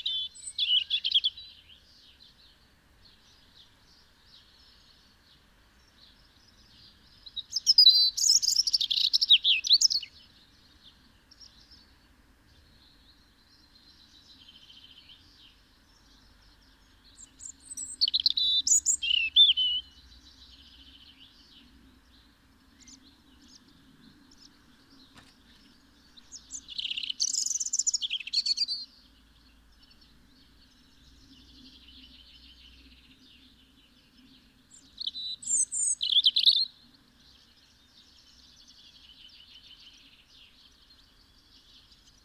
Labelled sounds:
European Robin (Erithacus rubecula)
- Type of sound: song